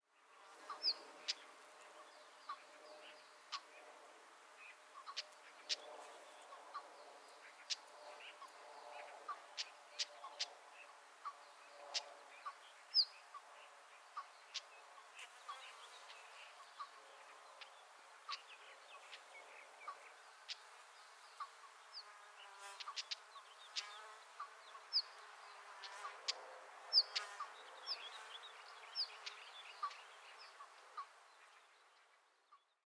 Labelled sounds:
Siberian Stonechat (Saxicola maurus)
- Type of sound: call
- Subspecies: maurus
- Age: adult
- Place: Almaty, Karasay District, Almaty Province, Kazakhstan
- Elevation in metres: 1400
- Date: 2023-06-15 08:00